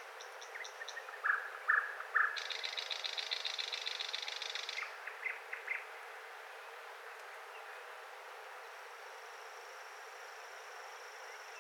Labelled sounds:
Thrush Nightingale (Luscinia luscinia)
- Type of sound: song